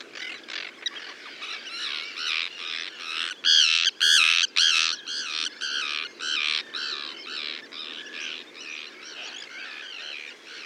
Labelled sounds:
Common Tern (Sterna hirundo)
- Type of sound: call
- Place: Ireland (near Tacumshane), Wexford, County Wexford, Ireland
- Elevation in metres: 0
- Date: 2021-05-25 13:00